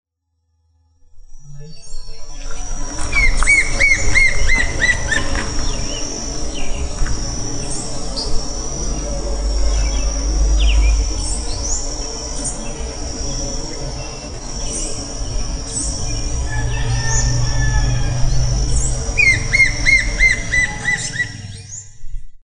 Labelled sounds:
Cream-colored Woodpecker (Celeus flavus)
- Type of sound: song
- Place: Vereda San Antonio Mocoa, Putumayo, Colombia
- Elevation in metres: 1100
- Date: 2020-02-09 17:00